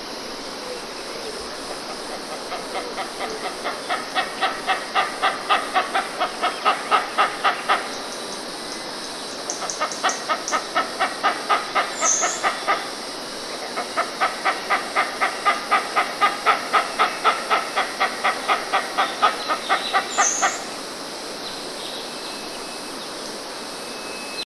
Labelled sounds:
Blyth's Hornbill (Rhyticeros plicatus)
- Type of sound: call